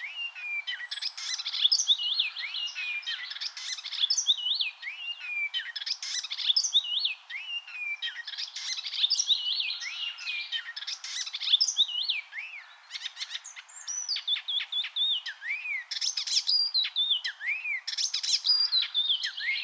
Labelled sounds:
Icterine Warbler (Hippolais icterina)
- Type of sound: song